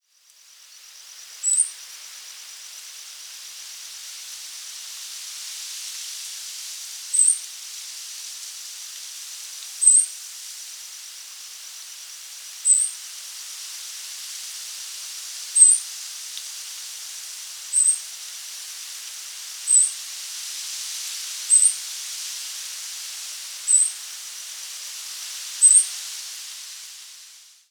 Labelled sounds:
Crimson-crowned Flowerpecker (Dicaeum nehrkorni)
- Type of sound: call
- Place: Gunung Mahawu, Minahasa, North Sulawesi, Indonesia
- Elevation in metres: 1300
- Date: 2023-07-26 07:25
- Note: Verbal notes missed it (so initial a Mystery), but my bird list show this recording (and hence XC825303) as seen. Crimson-crowned was seen near the crater rim in the active mixed-species flock w/ Warbling and Black-crowned White-eyes and Myzomela